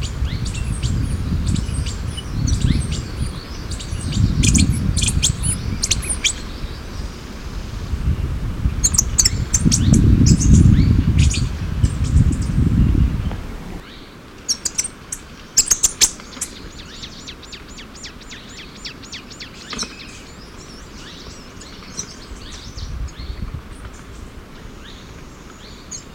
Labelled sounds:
Lacrimose Mountain Tanager (Anisognathus lacrymosus)
- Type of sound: song